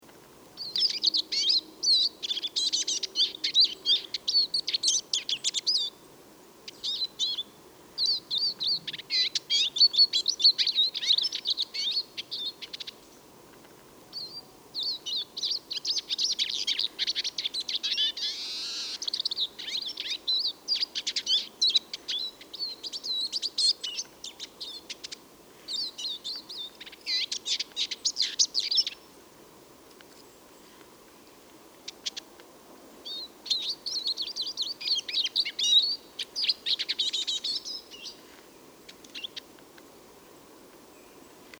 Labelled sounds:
Eurasian Siskin (Spinus spinus)
- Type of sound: song
- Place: Ebersberg, Eberhardstraße (near Ebersberg), Upper Bavaria, Bavaria, Germany
- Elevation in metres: 550
- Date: 2014-01-04 09:30